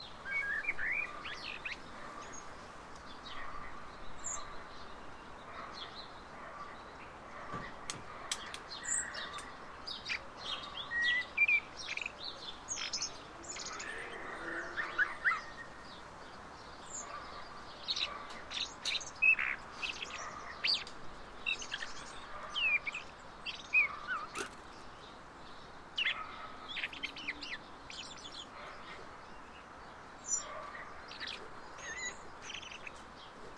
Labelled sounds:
Common Blackbird (Turdus merula)
- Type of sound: subsong
- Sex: male
- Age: adult
- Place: Grand Poitiers, Vienne, Nouvelle-Aquitaine, France
- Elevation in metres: 110
- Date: 2020-01-25 11:30
- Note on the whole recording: The blackbird is hIdden in a bay tree. Very long sequence in part recorded